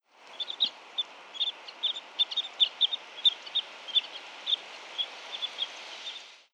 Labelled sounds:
Parrot Crossbill (Loxia pytyopsittacus)
- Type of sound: flight call
- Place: Kåddis, Umeå, Västerbottens län, Sweden
- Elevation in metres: 60
- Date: 2021-09-22 09:00